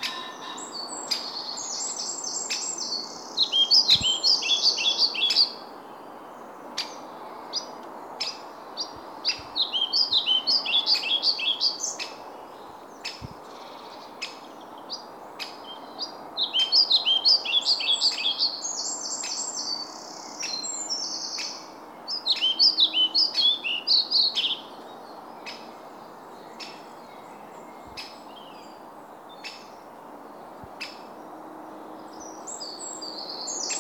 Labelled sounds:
European Pied Flycatcher (Ficedula hypoleuca)